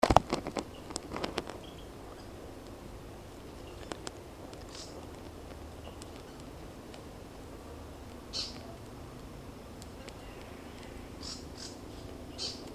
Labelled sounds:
Pale-yellow Robin (Tregellasia capito)
- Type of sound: alarm call
- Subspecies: nana
- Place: Cassowary House, Kuranda, Queensland, Australia
- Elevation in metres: 360
- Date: 2013-06-29 09:00
- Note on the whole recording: The usual alarm scold series